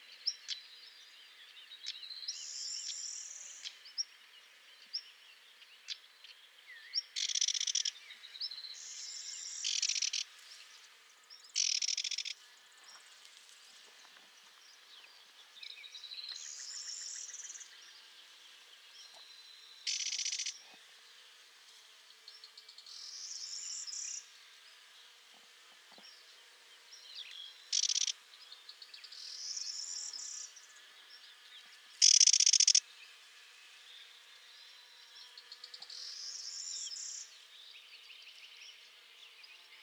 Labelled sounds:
Spectacled Warbler (Curruca conspicillata)